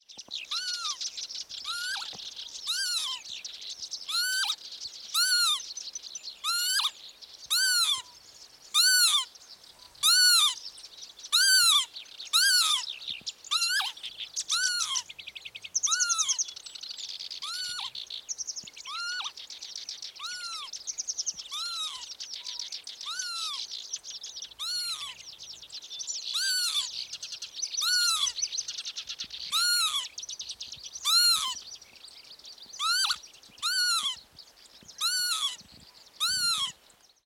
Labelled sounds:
Northern Lapwing (Vanellus vanellus)
- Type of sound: alarm call, flight call
- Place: Muraviovka Park, Russian Federation
- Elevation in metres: 120
- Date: 2016-06-02 12:30